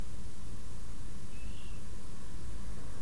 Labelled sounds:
Water Rail (Rallus aquaticus)
- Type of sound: flight call, nocturnal flight call
- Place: Great Britain (near Hunmanby), North Yorkshire, England, United Kingdom
- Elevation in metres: 60
- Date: 2020-05-08 00:55